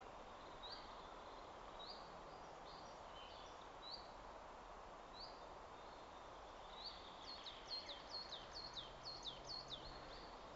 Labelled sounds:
Common Chiffchaff (Phylloscopus collybita)
- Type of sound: call
- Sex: female, male
- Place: Urzhumka, Zvenigovsky District, Mari El Republic, Russian Federation
- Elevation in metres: 60
- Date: 2013-05-09 10:00